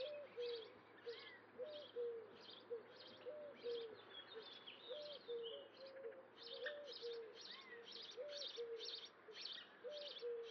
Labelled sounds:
Eurasian Collared Dove (Streptopelia decaocto)